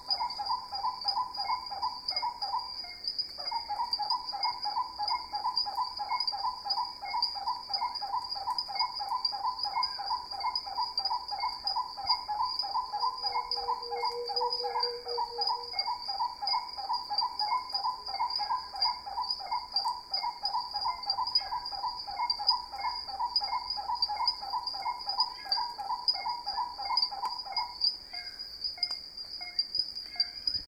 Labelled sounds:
Spot-winged Wood Quail (Odontophorus capueira)
- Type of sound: song